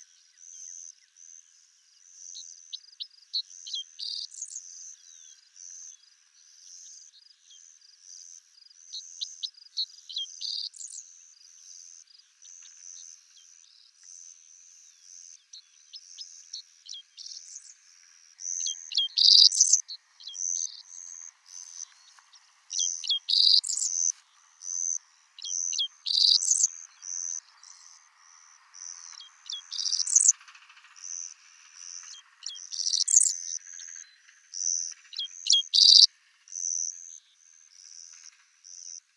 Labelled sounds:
Dickcissel (Spiza americana)
- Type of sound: song